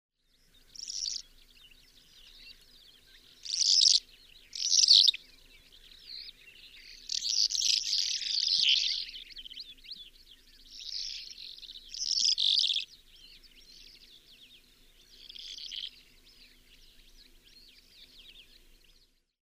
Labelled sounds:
Calandra Lark (Melanocorypha calandra)
- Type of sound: call
- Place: Taukum desert, Kazakhstan
- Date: 2023-05-26 05:00